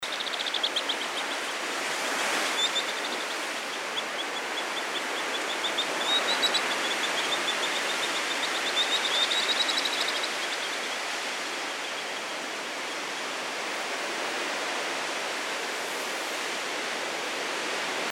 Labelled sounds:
Peruvian Seaside Cinclodes (Cinclodes taczanowskii)
- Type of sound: song
- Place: Pucusana, Lima, Peru
- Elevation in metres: 280
- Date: 2015-08-11 08:30
- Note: Song given in flight by pair as they flew past in response to playback of themselves (XC267549). Sea cliff habitat